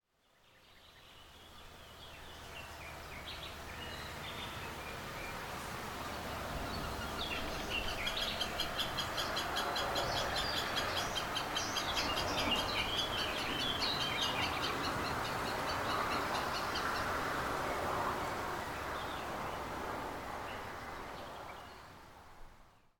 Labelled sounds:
Eurasian Sparrowhawk (Accipiter nisus)
- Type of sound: alarm call
- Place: Salino, TE, Italy
- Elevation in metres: 20
- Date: 2022-05-19 13:00